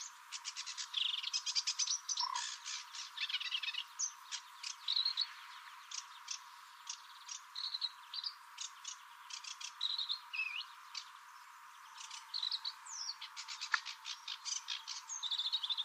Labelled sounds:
Sedge Warbler (Acrocephalus schoenobaenus)
- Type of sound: song